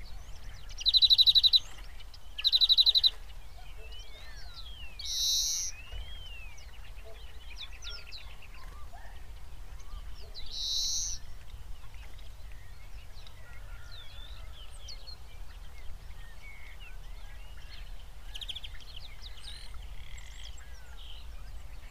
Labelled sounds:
European Greenfinch (Chloris chloris)